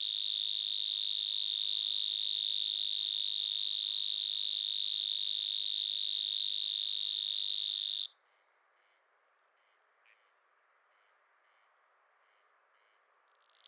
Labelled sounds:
Savi's Warbler (Locustella luscinioides)
- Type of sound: song